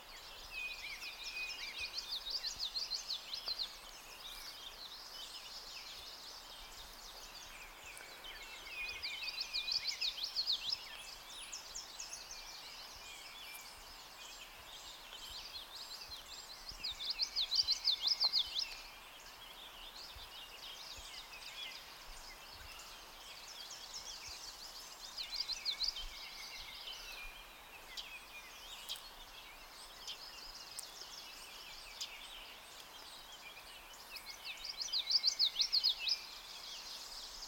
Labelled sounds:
Common Yellowthroat (Geothlypis trichas)
- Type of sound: dawn song, song
- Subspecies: trichas
- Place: Ten Mile River Scout Reservation, Narrowsburg, Tusten, New York, United States
- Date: 2016-05-14 5:00